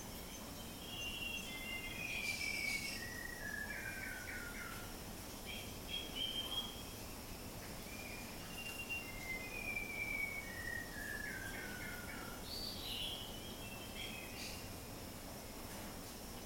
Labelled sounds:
Visayan Shama (Copsychus superciliaris)
- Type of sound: masl approx song